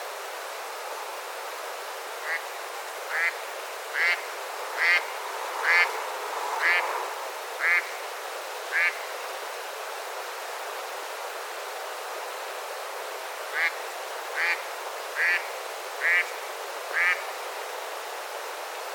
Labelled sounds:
Mallard (Anas platyrhynchos)
- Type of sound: call